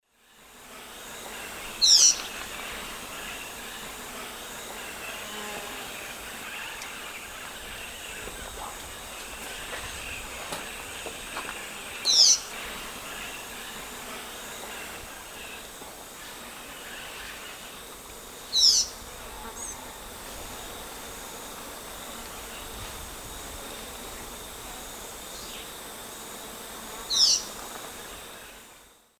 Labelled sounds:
Chivi Vireo (Vireo chivi)
- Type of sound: call
- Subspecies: pectoralis
- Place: Zamora-Chinchipe: SE Zumba: turnoff to Chito on La Chonta - El Chorro road, Ecuador
- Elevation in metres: 1150